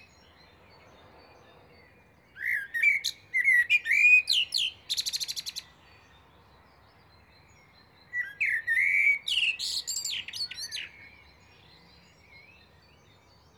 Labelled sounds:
Common Blackbird (Turdus merula)
- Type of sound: song